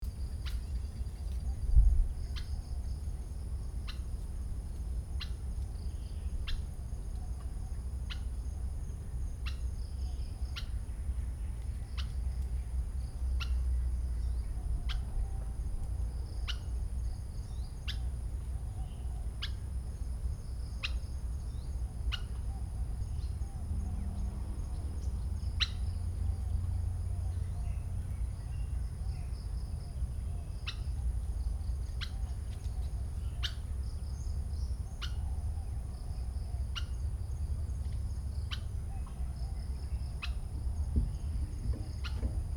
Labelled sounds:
White-breasted Waterhen (Amaurornis phoenicurus)
- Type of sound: call
- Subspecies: leucomelana
- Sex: female
- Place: Serangan island (center), Bali, Indonesia
- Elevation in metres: 10
- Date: 2013-10-24 18:00
- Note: a female in a bush signaling to its chicks nearby